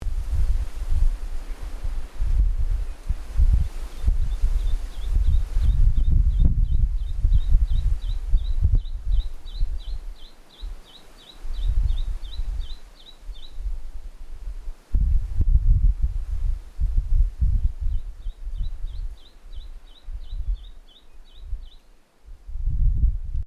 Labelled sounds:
Mountain Thrush (Turdus plebejus)
- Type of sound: song
- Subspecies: rafaelensis
- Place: RN Dipilto-Jalapa--Sendero Las Huellas del Mogoton (arriba del 1600 m), Nueva Segovia, Nicaragua
- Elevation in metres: 1900
- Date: 2016-06-13 07:00
- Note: Bird singing from heavily disturbed cloud forest at the edge of a coffee plantation